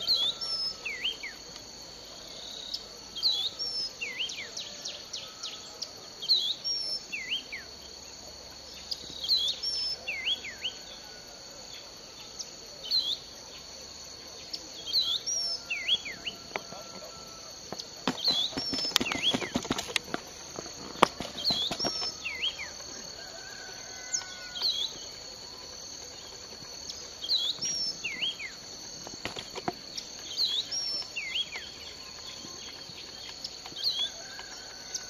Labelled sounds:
Brown-backed Scrub Robin (Cercotrichas hartlaubi)
- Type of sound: song